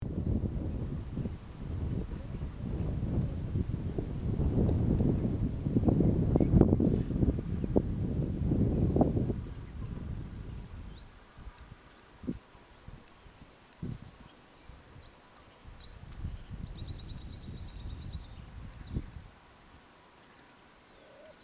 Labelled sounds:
Bluethroat (Luscinia svecica)
- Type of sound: song
- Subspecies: cyanecula
- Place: Toky, Pidvolochys'kyi district, Ternopil's'ka oblast, Ukraine
- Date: 2020-04-19 11:20